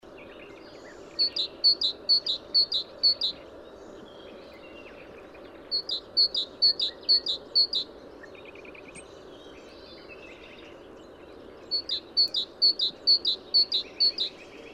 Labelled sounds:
Great Tit (Parus major)
- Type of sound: song
- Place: Reserva Natural de Sebes, Flix, Ribera d'Ebre, Catalunya, Spain
- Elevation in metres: 60
- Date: 2019-04-18 11:00